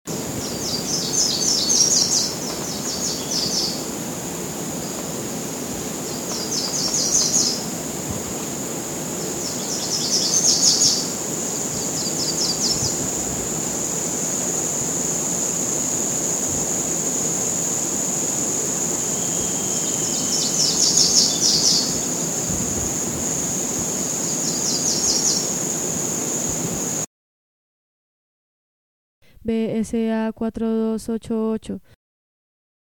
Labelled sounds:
Slate-throated Whitestart (Myioborus miniatus)
- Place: Vereda La Esmeralda, Alto río Yurayaco, Colombia
- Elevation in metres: 1000
- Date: 2000-01-09